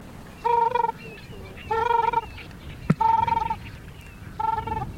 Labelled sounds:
Ruddy Shelduck (Tadorna ferruginea)
- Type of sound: call
- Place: Dashinchilen, Bulgan, Mongolia
- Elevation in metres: 950
- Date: 2017-05-29 18:00